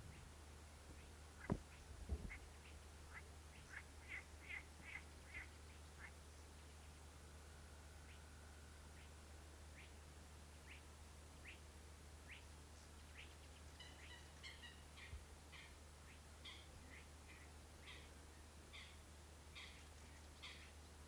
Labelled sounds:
Spotted Crake (Porzana porzana)
- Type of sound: song